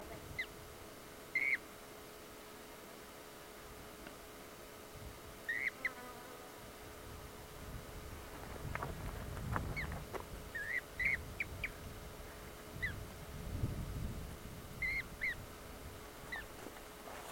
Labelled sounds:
Blue-cheeked Bee-eater (Merops persicus)
- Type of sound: call
- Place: Province de Ouarzazate, Drâa-Tafilalet, Morocco
- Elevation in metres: 1100
- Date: 2017-04-03 15:00